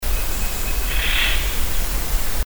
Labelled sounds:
Archbold's Bowerbird (Archboldia papuensis)
- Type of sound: Call
- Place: Yabohema, Baliem Valley, Papua, Indonesia
- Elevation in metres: 2800
- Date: 2008-08-12